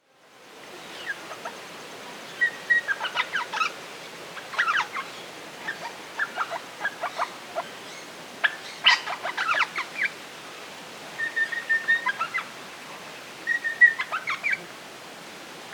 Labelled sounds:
Pale-headed Rosella (Platycercus adscitus)
- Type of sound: song
- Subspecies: palliceps
- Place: Mount Moffatt, Maranoa Regional, Queensland, Australia
- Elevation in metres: 650
- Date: 2018-08-22 10:30
- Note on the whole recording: Subsong